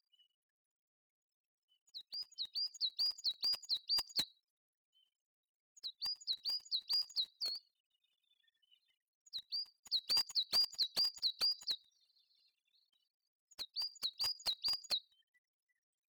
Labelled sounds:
Coal Tit (Periparus ater)
- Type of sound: song